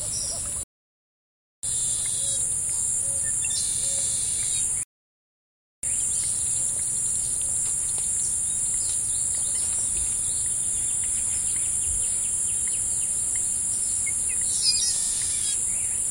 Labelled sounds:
Yellow-hooded Blackbird (Chrysomus icterocephalus)